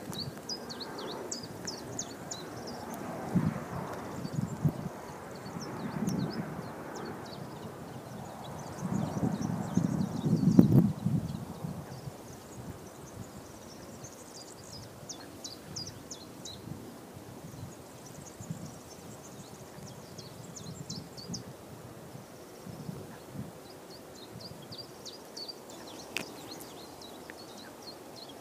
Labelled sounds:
Common Chiffchaff (Phylloscopus collybita)
- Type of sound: song